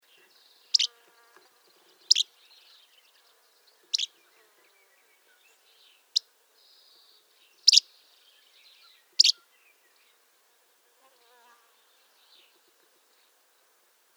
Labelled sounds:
American Grey Flycatcher (Empidonax wrightii)
- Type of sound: call
- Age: adult
- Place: Round Valley, Chiricahua Mountains, Cochise Co., Arizona, United States
- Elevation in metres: 1300
- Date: 2020-04-15 07:29
- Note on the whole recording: semi-exposed perches 4-5 m up in a leafing out hackberry; migrant; tsi-burrt (Pieplow) and wit calls; first of two individuals recorded here on this date